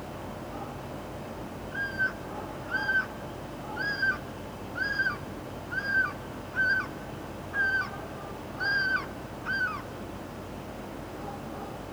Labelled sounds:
Great Spotted Cuckoo (Clamator glandarius)
- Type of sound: nocturnal flight call
- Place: Plaça Vila VNG - Catalunya, Spain
- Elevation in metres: 20
- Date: 2023-05-24 04:30